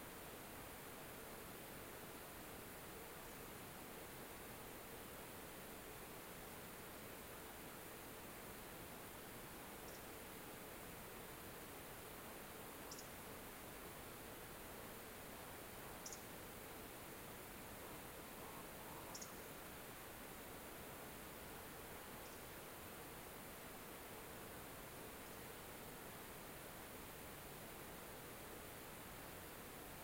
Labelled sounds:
Eurasian Woodcock (Scolopax rusticola)
- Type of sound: song
- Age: adult
- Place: Dubrava, Brescki rajon, Brest Region, Belarus
- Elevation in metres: 160
- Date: 2021-06-09 03:45